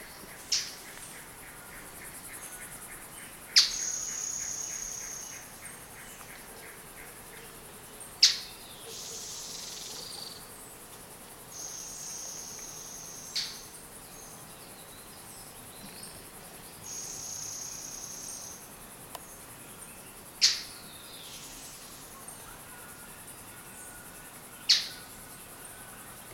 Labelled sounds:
Ash-colored Tapaculo (Myornis senilis)
- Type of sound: call
- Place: Reserva Rio Blanco, Aguas de Manizales, Manizales, Colombia
- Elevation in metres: 2500
- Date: 2016-02-03 08:00